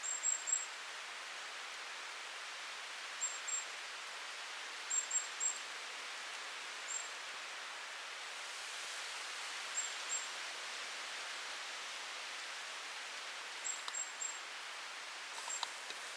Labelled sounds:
Common Firecrest (Regulus ignicapilla)
- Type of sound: call